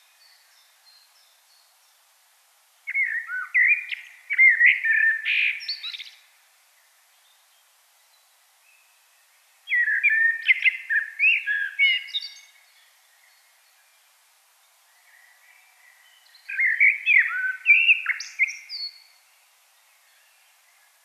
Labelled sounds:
Common Blackbird (Turdus merula)
- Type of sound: song